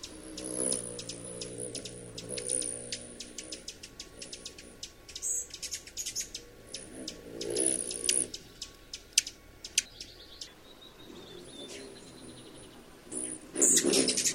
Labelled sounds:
Rufous Hummingbird (Selasphorus rufus)
- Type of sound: flight call